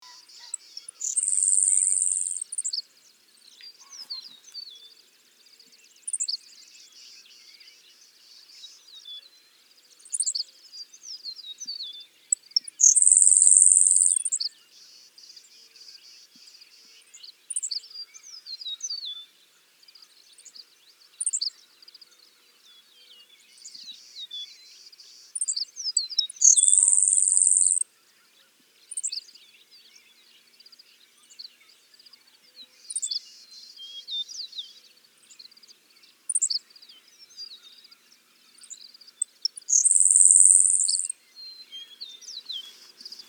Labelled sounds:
Grasshopper Sparrow (Ammodramus savannarum)
- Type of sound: song
- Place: Afton State Park, Washington County, Minnesota, United States
- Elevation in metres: 240
- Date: 2016-06-05 5:29
- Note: Singing from a low perch along the north prairie loop. Recording also includes a relatively prominent Henslow's sparrow. Clear and cool morning just after sunrise